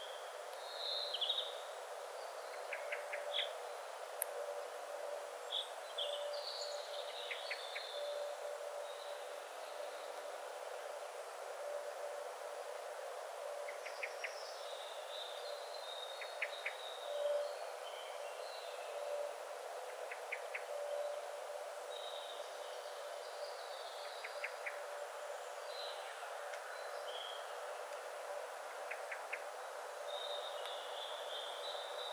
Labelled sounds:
Common Chaffinch (Fringilla coelebs)